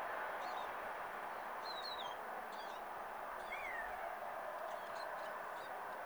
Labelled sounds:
Eurasian Jay (Garrulus glandarius)
- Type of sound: imitation
- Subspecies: glandarius
- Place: Sgeith Chùrr, Highland, Scotland, United Kingdom
- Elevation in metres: 220
- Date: 2024-01-16 10:30